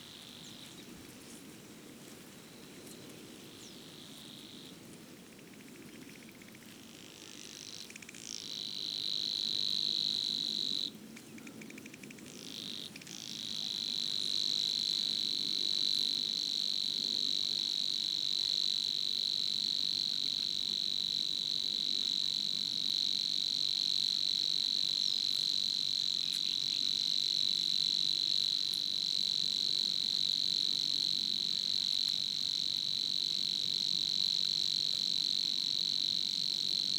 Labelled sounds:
Savi's Warbler (Locustella luscinioides)
- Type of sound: song